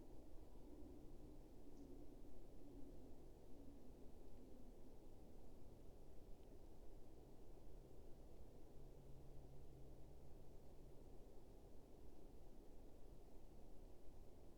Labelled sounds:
Great Grey Owl (Strix nebulosa)
- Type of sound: song